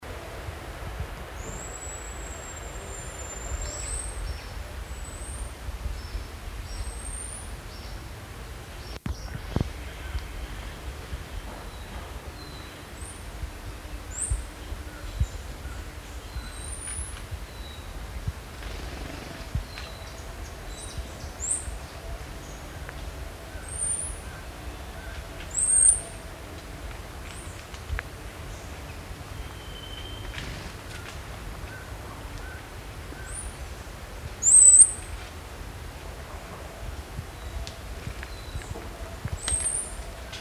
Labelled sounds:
Golden-breasted Fruiteater (Pipreola aureopectus)
- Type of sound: call, song
- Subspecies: decora
- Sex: male
- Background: Trogon personatus (song), Chlorophonia cyanea (calls)
- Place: Magdalena: San Lorenzo ridge, Sierra Nevada de Santa Marta, Colombia
- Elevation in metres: 1900
- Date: 2007-02-05 10:35
- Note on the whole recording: First 10 s natural, rest after playback. Humid forest. Krabbe (2008) cut 3. Tape reference: B 465, 469-485